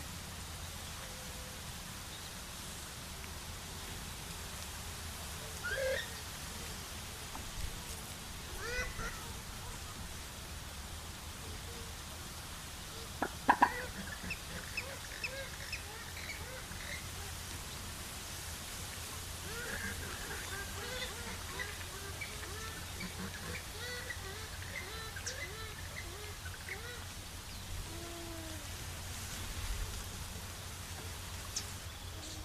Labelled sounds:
Western Swamphen (Porphyrio porphyrio)
- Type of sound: call